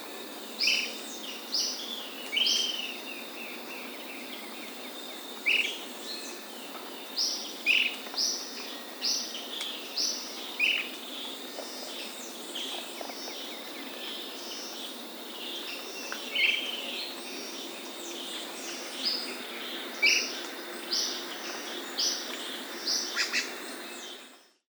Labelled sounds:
Short-crested Flycatcher (Myiarchus ferox)
- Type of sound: song